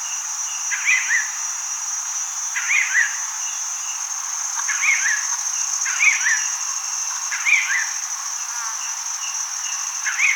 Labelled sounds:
Slender-billed Greenbul (Stelgidillas gracilirostris)
- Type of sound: call